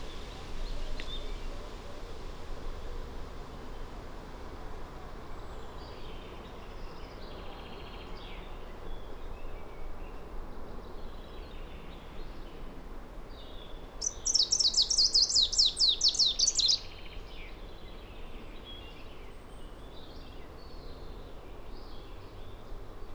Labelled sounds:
Greenish Warbler (Phylloscopus trochiloides)
- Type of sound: song